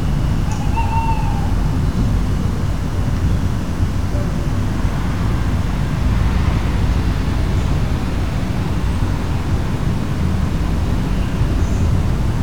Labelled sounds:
Tawny Owl (Strix aluco)
- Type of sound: song